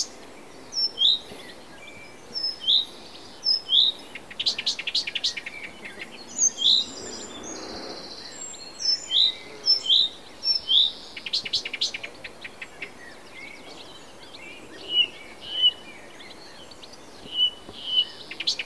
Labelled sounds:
Blyth's Reed Warbler (Acrocephalus dumetorum)